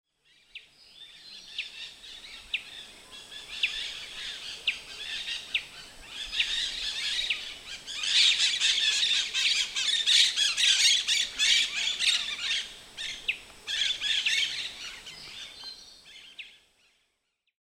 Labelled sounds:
Red-throated Parakeet (Psittacara rubritorquis)
- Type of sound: call
- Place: Montaña La Estrechura o Crudeza, Guata, Olancho, Honduras
- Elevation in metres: 340
- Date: 2013-05-04 07:00
- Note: Grabacion de una bandada de Aratingas